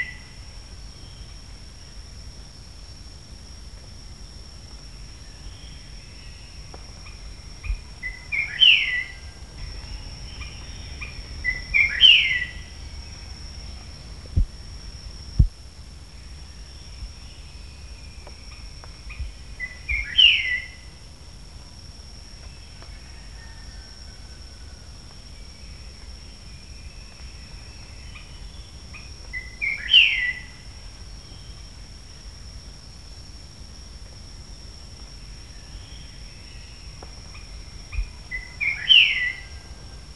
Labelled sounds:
Philippine Bulbul (Hypsipetes philippinus)
- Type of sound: song